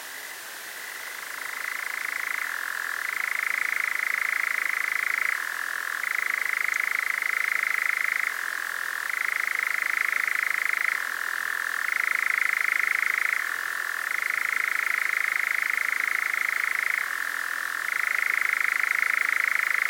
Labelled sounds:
European Nightjar (Caprimulgus europaeus)
- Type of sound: song
- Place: Egmond-Binnen, Bergen, Noord-Holland, Netherlands
- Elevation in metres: 10
- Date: 2019-06-17 23:40